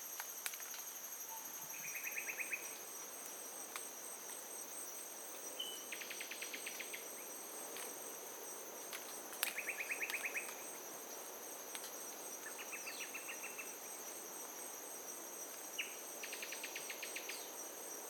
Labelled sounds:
Grey-eared Honeyeater (Lichmera incana)
- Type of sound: song